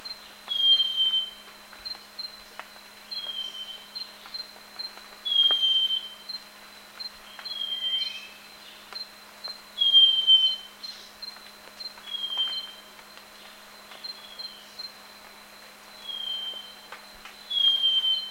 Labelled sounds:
Eyebrowed Wren-Babbler (Napothera epilepidota)
- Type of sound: song
- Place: Gunung Halimun National Park, Java, Indonesia
- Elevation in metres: 1100
- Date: 2016-11-21 10:00